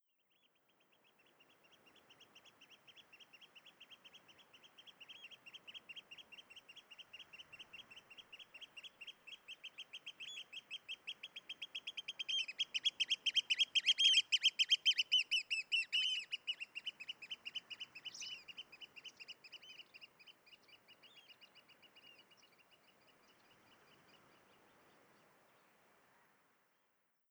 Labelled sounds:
Eurasian Oystercatcher (Haematopus ostralegus)
- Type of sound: alarm call, flight call
- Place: Kalana, Hiiumaa vald, Hiiu maakond, Estonia
- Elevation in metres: 0
- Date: 2020-05-03 06:00
- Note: Migrants on a headland